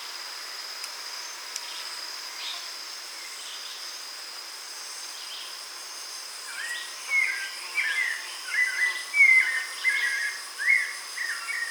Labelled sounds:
White-necked Thrush (Turdus albicollis)
- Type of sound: song